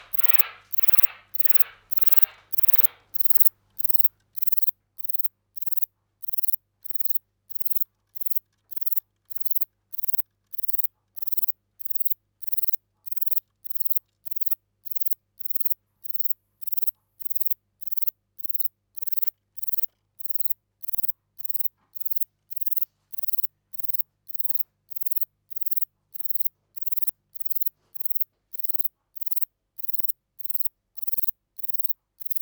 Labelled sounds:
Platycleis sabulosa
- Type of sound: calling song
- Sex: male
- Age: adult
- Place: Basilicata, Lido di Policoro, C. Regionale Bosco Pantano, 15VI2010 loc1, Italy
- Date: 2010-06-27 00:15
- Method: studio recording